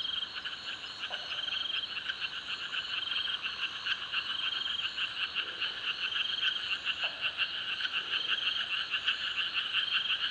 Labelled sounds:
Broad-palmed Frog (Litoria latopalmata)
- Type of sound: advertisement call